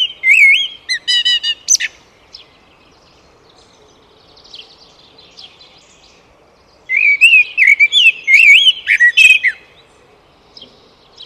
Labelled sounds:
Common Blackbird (Turdus merula)
- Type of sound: song